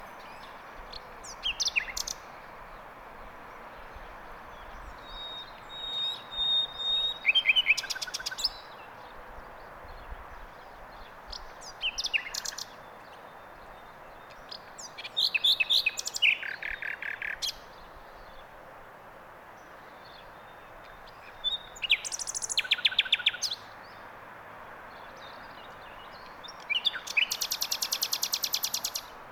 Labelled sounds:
Common Nightingale (Luscinia megarhynchos)
- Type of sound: song
- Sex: male
- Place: Chalon-sur-Saône, Saône-et-Loire, Bourgogne-Franche-Comté, France
- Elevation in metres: 170
- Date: 2020-05-18 07:00